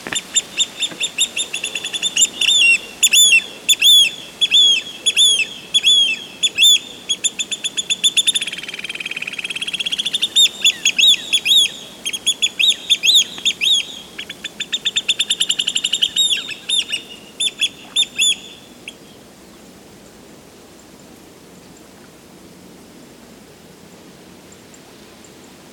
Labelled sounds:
Eurasian Oystercatcher (Haematopus ostralegus)
- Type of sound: alarm call
- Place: Gimje-si, Jeollabuk-do, South Korea
- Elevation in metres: 0
- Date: 2021-06-05 06:48
- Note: The parent with 2 juvenile produced the alarm call when the Eurasian hobby was flying quickly